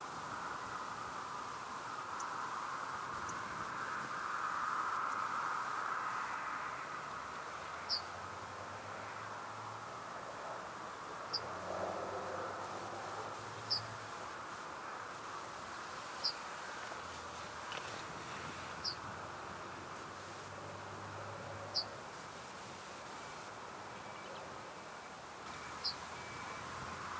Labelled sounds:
Yellowhammer (Emberiza citrinella)
- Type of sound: call
- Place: Zwevegem, West-Vlaanderen, Vlaanderen, Belgium
- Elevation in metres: 60
- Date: 2016-03-18 10:00
- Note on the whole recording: bird calling from tree during migration halt, then flying continuing North